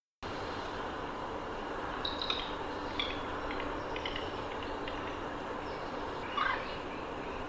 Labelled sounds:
Common Moorhen (Gallinula chloropus)
- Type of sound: call
- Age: adult
- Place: Arrondissement Ieper (near Wervik), West-Vlaanderen, Vlaams Gewest, Belgium
- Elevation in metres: 10
- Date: 2021-02-05 10:00
- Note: L'oiseau est allongé sur l'eau lorsqu'il lance ces cris. Je les qualifie de cris de menace. Avec AUDACITY j'ai simplement ôté ce qui ne servait pas l'enregistrement